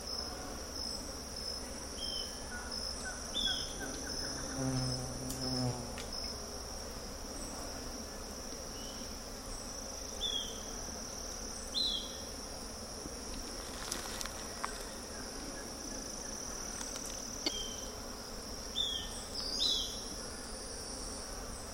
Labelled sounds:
Grey-crowned Flatbill (Tolmomyias poliocephalus)
- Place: Bonfim, Bonfim, Roraima, Brazil
- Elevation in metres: 90
- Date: 2017-10-16 08:30